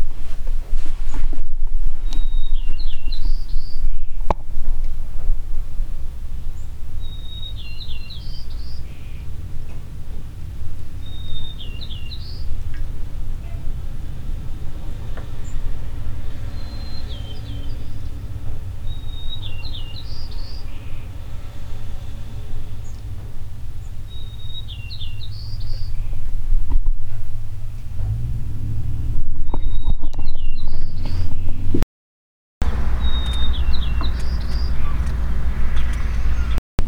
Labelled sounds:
White-crowned Sparrow (Zonotrichia leucophrys)
- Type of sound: song